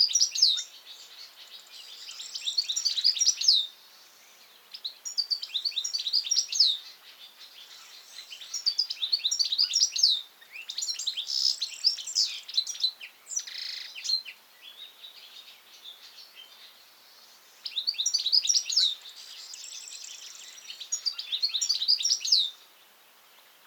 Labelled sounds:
European Goldfinch (Carduelis carduelis)